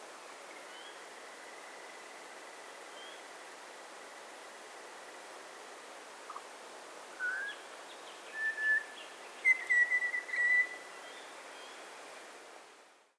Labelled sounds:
Spiny-cheeked Honeyeater (Acanthagenys rufogularis)
- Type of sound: song